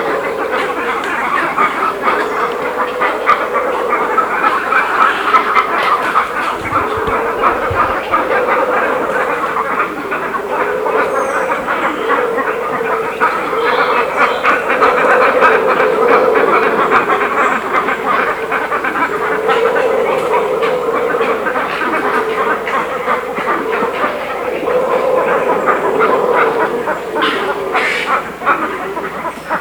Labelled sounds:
Boat-billed Heron (Cochlearius cochlearius)
- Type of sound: call